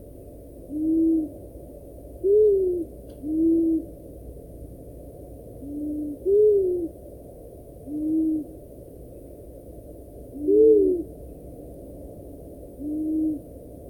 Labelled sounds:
Long-eared Owl (Asio otus)